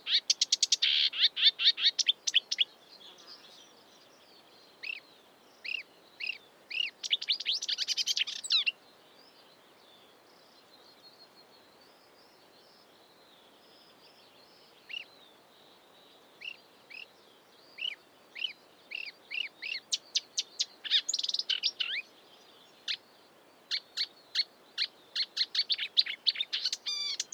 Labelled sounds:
Marsh Warbler (Acrocephalus palustris)